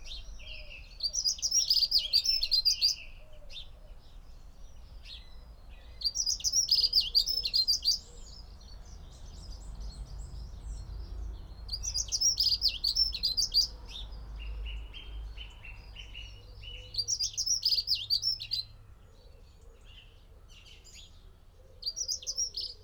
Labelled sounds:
Dunnock (Prunella modularis)